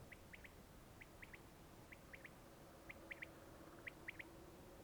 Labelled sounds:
Common Quail (Coturnix coturnix)
- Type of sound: alarm call, song
- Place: Gmina Białośliwie (near Krostkowo), Powiat pilski, Wielkopolskie, Poland
- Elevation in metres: 50
- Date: 2020-07-23 14:45
- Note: Large meadows complex in large river valley with willow shrubs rows. Recorder Zoom H1n. No edit